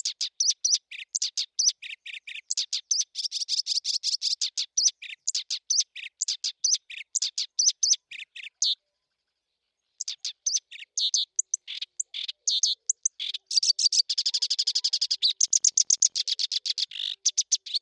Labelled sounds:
Black-browed Reed Warbler (Acrocephalus bistrigiceps)
- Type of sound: song